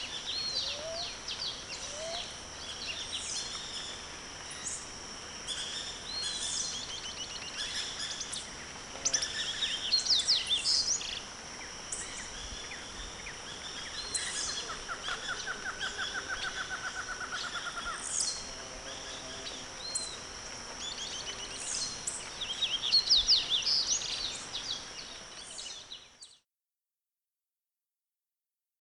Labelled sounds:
Yellow-bellied Seedeater (Sporophila nigricollis)
- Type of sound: song